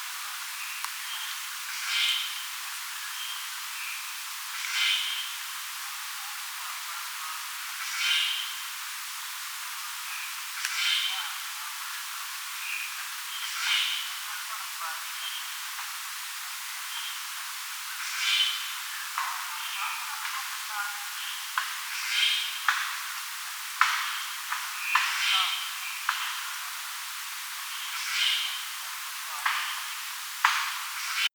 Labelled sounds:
Black-fronted Bushshrike (Chlorophoneus nigrifrons)
- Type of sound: call